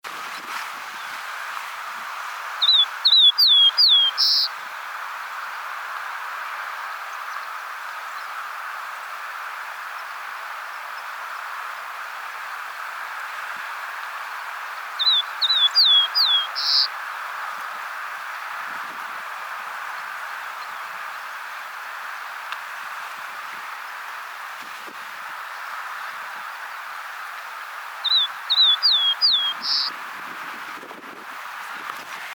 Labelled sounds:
Rufous-collared Sparrow (Zonotrichia capensis)
- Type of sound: song
- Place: Parque Provincial Aconcagua, Luján de Cuyo Department, Mendoza Province, Argentina
- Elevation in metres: 3000
- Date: 2019-01-10 12:00
- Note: About 10ft away in alpine steppe